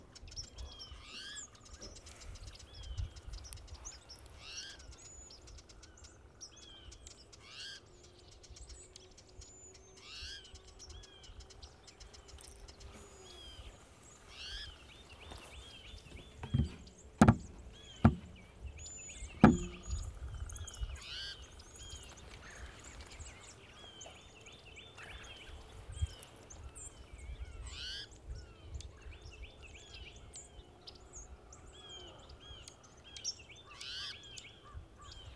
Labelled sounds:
Spotted Towhee (Pipilo maculatus)
- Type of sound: alarm call
- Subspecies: arcticus
- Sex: male
- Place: 1 (near Quitman), Bienville Parish, Louisiana, United States
- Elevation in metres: 70
- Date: 2013-01-19 07:38
- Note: Better/noise late. Fol XC 217140 After a quick shot of Eastern Screech-Owl, the mob was literally dripping of the bushes. Luckily the bird was close and still audible. Although the audio might not suggest it SOSP, MYWA led the pack for numbers. Admittedly, I was hitting on the truck to get some to flee (which worked) in order to get a better recording of the SPTO. Level call simult with first SPTO call possible SASP, although they were hard to find in quad